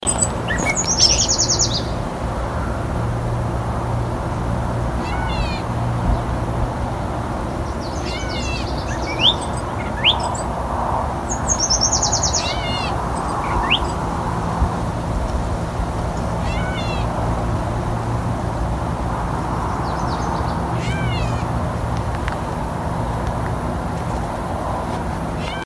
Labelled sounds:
Grey Catbird (Dumetella carolinensis)
- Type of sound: call, song
- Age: adult
- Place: Missoula, Missoula County, Montana, United States
- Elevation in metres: 1000
- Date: 2021-06-28 10:00
- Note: Urban natural riparian restoration area. Lots of people around, along a river with some noise. Noise reduction and amplified in Audacity